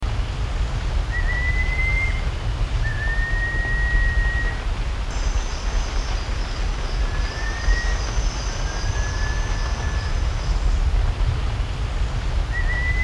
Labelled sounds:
Eastern Striolated Puffbird (Nystalus striolatus)
- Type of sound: call, song
- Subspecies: torridus
- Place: Mato Grosso; Rio Cristalino, near Cristalino Jungle Lodge, canopy tower, Brazil
- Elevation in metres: 240
- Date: 1996-11-10 09:00